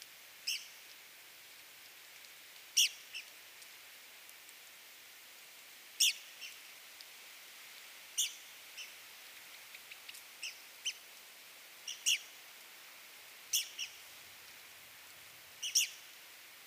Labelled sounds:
Red-cockaded Woodpecker (Leuconotopicus borealis)